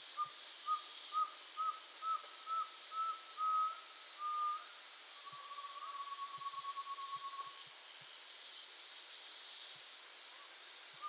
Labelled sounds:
Amazonian Pygmy Owl (Glaucidium hardyi)
- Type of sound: song